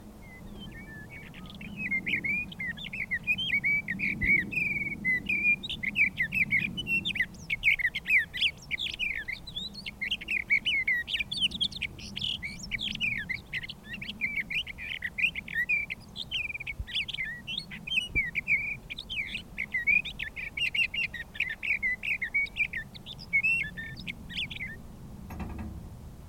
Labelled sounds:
Sage Thrasher (Oreoscoptes montanus)
- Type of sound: song
- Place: Old Town Rd - Three Forks, MT, United States
- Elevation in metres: 1300
- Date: 2013-05-04 08:00
- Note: No modification other than cropped out of longer recording. The bird was on a brush pile in a wash full of Big Sage and Greasewood. High winds at time so some "noise" in recording with a metallic rattle at the end from wind blown sign